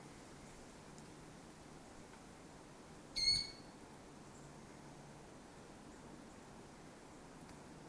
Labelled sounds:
Urrao Antpitta (Grallaria urraoensis)
- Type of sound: call
- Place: RNA Colibri del Sol, Urrao, dpto. Antioquia, Colombia
- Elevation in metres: 3268
- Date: 2011-02-01 10:27
- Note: Natural vocalisation. Individual #3. Distance to mic. 5m. Single note. Seen calling from 0.5m above ground